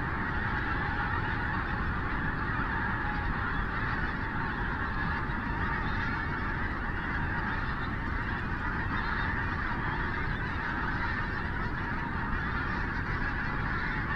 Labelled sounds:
Pink-footed Goose (Anser brachyrhynchus)